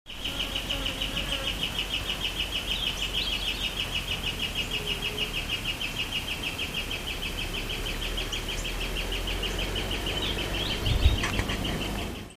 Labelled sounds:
Tawny-winged Woodcreeper (Dendrocincla anabatina)
- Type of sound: song
- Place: Lamanai Outpost Lodge, Belize
- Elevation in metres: 20
- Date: 2011-04-03
- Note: Recording was cut short due to a passing vehicle